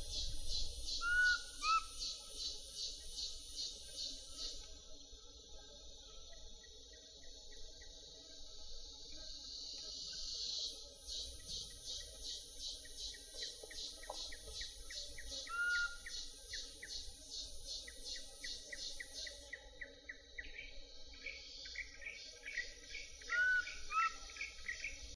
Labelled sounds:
Large-headed Flatbill (Ramphotrigon megacephalum)
- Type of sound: song